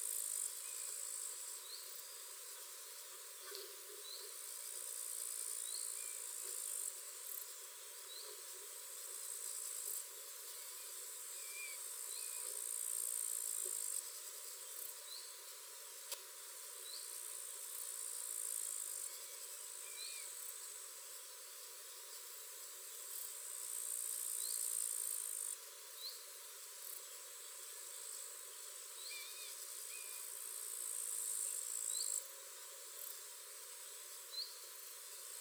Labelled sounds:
Common Chiffchaff (Phylloscopus collybita)
- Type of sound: call